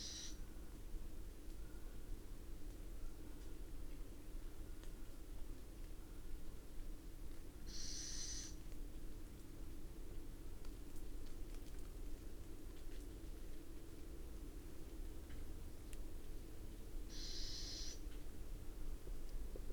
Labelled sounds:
Little Owl (Athene noctua)
- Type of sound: call